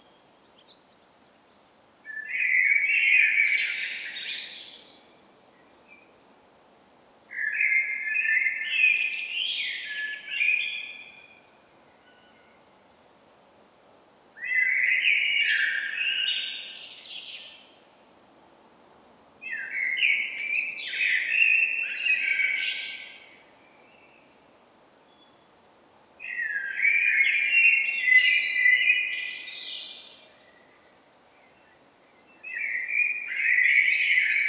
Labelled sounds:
Common Blackbird (Turdus merula)